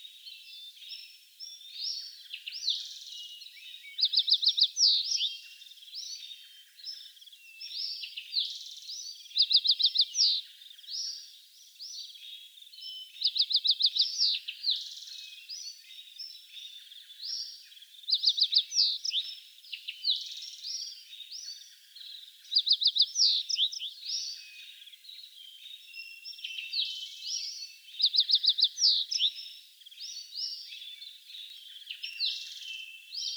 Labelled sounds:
Yellow-eyed Junco (Junco phaeonotus)
- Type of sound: dawn song